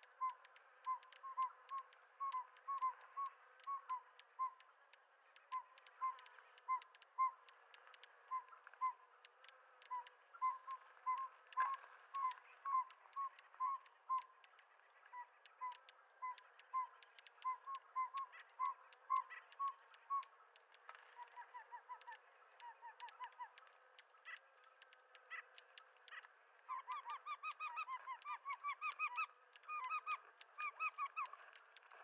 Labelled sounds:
Mountain Pygmy Owl (Glaucidium gnoma)
- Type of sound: call